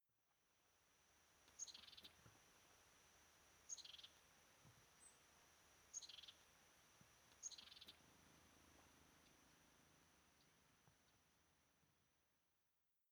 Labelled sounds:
Sombre Tit (Poecile lugubris)
- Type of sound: call
- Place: Achaia, Western Greece, Peloponnisos Dytiki Ellada ke Ionio, Greece
- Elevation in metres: 10
- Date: 2017-08-05 09:26